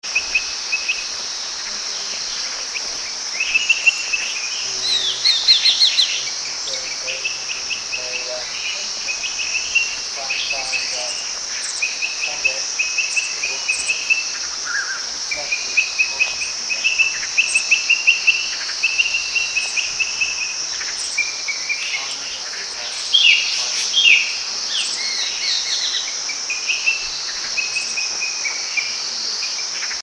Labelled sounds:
Ashy Drongo (Dicrurus leucophaeus)
- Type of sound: call, song
- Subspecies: hopwoodi
- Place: Yongkola, Bhutan
- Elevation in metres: 1600
- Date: 2012-11-15 11:00
- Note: Rapid calls and song fragments from a bird that was in a mixed group, might be imitation of Striated Laughingthrush